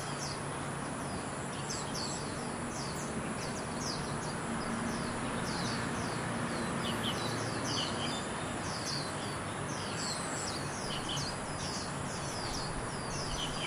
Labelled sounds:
Swinhoe's White-eye (Zosterops simplex)
- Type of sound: call